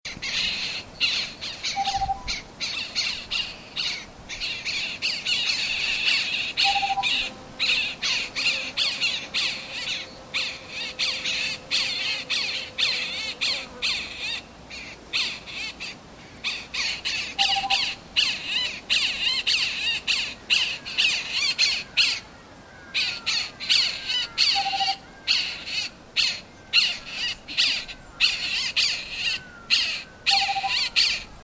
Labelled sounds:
Northern Pied Babbler (Turdoides hypoleuca)
- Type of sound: call
- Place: Gigiri, Nairobi, Kenya
- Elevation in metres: 1697
- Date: 2010-03-25